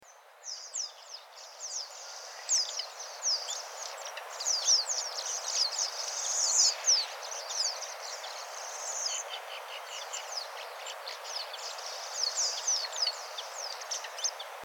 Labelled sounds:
Blue-and-white Swallow (Pygochelidon cyanoleuca)
- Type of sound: flight call
- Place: San Isidro Tunnel Road, Barinas, Venezuela
- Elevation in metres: 1450
- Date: 2007-01-13 08:00